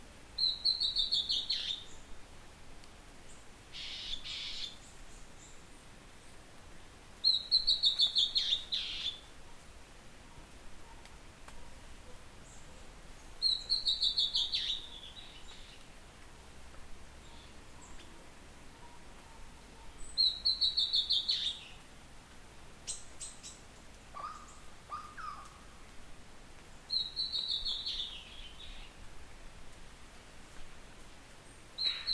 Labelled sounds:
Bertoni's Antbird (Drymophila rubricollis)
- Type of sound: call, song
- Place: Vale da Revolta, Teresópolis, Rio de Janeiro, Brazil
- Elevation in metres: 1000
- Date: 2016-05-27 10:15